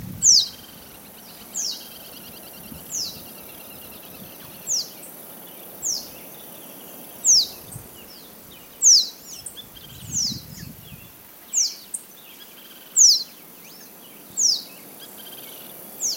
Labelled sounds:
Blue-and-white Swallow (Pygochelidon cyanoleuca)